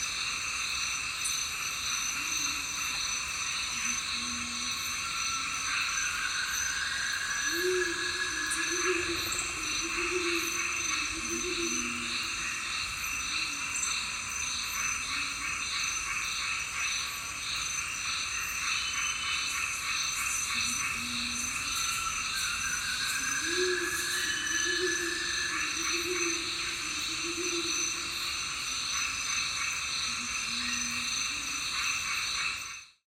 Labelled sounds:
Common Paradise Kingfisher (Tanysiptera galatea)
- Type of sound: song